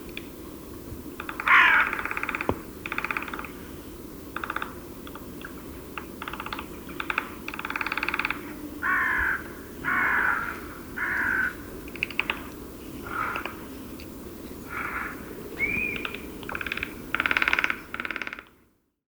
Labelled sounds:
Lesser Spotted Woodpecker (Dryobates minor)